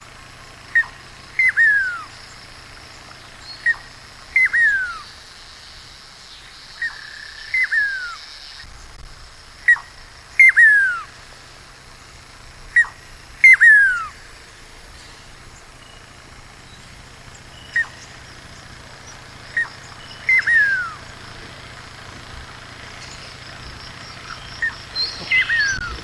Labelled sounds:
Malaysian Eared Nightjar (Lyncornis temminckii)
- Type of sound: flight call, song
- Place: Taman Negara, Sungai Relau, Merapoh, Pahang, Malaysia
- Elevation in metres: 180
- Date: 2014-08-02 18:00